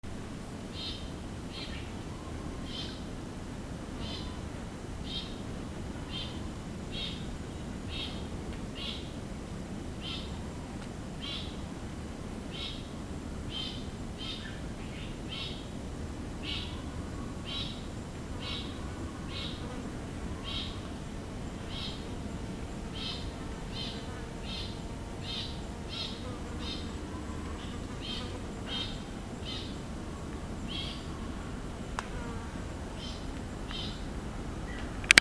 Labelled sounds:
Rimatara Reed Warbler (Acrocephalus rimitarae)
- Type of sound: call
- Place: Amaru, Rimatara, French Polynesia, France
- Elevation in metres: 10
- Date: 2011-02-16 14:00